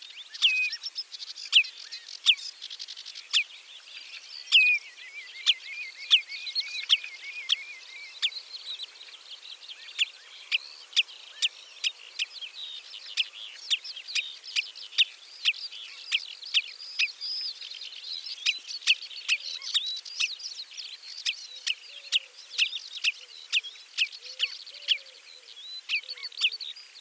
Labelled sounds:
Common Redshank (Tringa totanus)